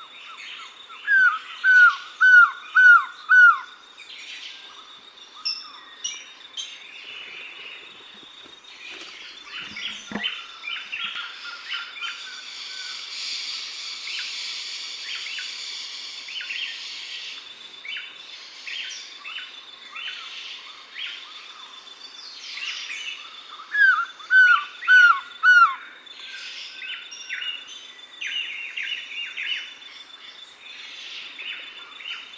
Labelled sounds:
Black-throated Trogon (Trogon rufus)
- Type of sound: song